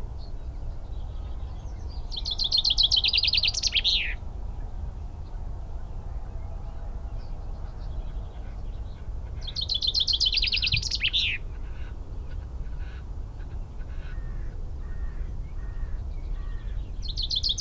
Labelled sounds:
Common Chaffinch (Fringilla coelebs)